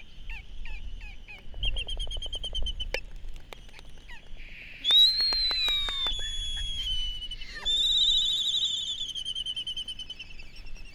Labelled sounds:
Laysan Albatross (Phoebastria immutabilis)
- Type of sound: call